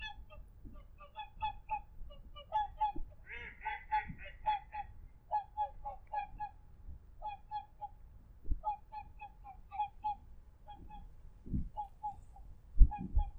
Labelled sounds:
Whooper Swan (Cygnus cygnus)
- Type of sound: flight call
- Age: adult
- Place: Dahme-Spreewald (near Heidesee), Brandenburg, Germany
- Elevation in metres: 30
- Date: 2023-12-02 10:44